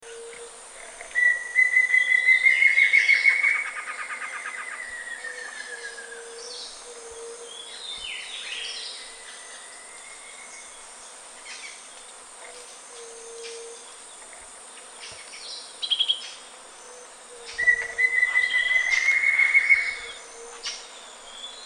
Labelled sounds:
Mayan Antthrush (Formicarius moniliger)
- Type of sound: song
- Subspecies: moniliger
- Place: 4 km southwest of La Joya de Santa María, Oaxaca, Mexico
- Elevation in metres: 190
- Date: 2015-04-01 16:20